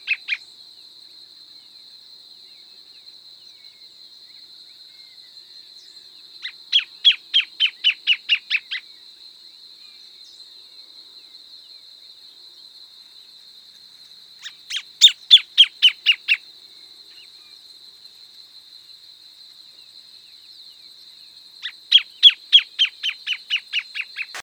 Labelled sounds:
Greater Thornbird (Phacellodomus ruber)
- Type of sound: song